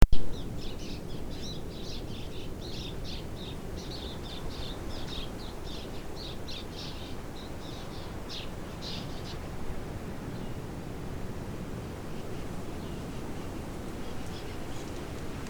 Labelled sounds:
Rota White-eye (Zosterops rotensis)
- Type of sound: song
- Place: Uyulan Hulo, Rota Island, United States
- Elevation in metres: 300
- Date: 2012-11-19 12:30